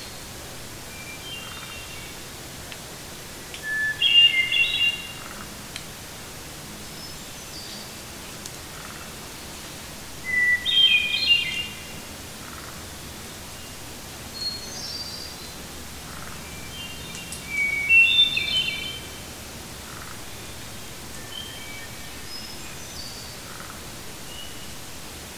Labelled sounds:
Hermit Thrush (Catharus guttatus)